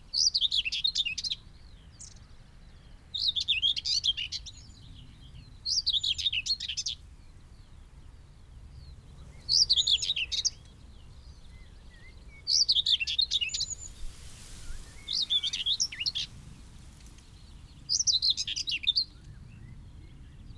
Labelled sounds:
Common Whitethroat (Curruca communis)
- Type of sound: song